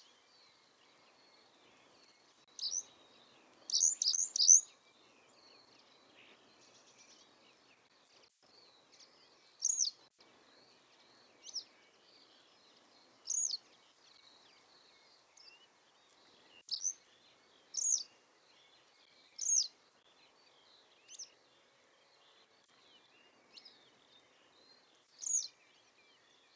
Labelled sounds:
Western Yellow Wagtail (Motacilla flava)
- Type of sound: song